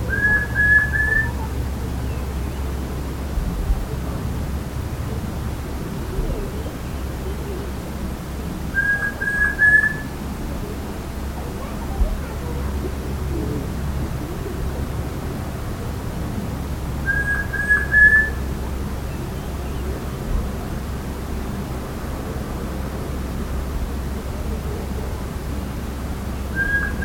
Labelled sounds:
Rufous-faced Antpitta (Grallaria erythrotis)
- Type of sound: song